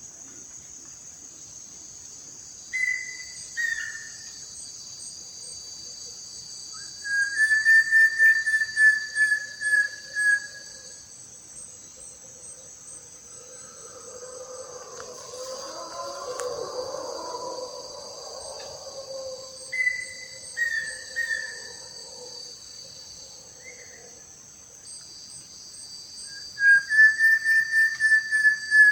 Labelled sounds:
Streak-chested Antpitta (Hylopezus perspicillatus)
- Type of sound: song